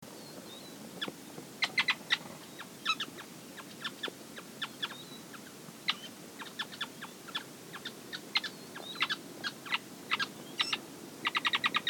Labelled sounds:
Sociable Weaver (Philetairus socius)
- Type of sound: call
- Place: Benfontijn Gamereserve, Lejweleputswa, Free State, South Africa
- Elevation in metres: 1200
- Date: 2013-02-11